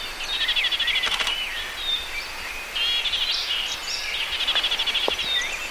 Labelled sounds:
Chinese White-browed Rosefinch (Carpodacus dubius)
- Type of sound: call
- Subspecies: deserticolor
- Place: Beishan National Forest Park, Haidong, Qinghai, China
- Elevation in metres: 3200
- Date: 2014-07-01 07:30